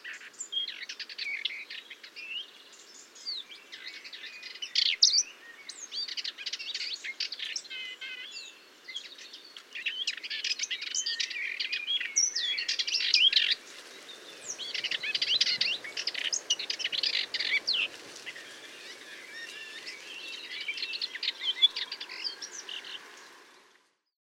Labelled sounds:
Sardinian Warbler (Curruca melanocephala)
- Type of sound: song